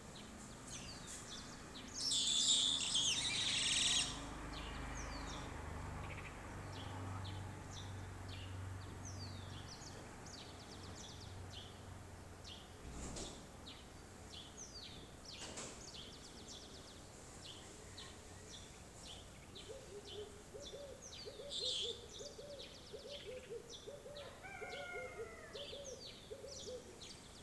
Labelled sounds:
Senegal Parrot (Poicephalus senegalus)
- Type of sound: call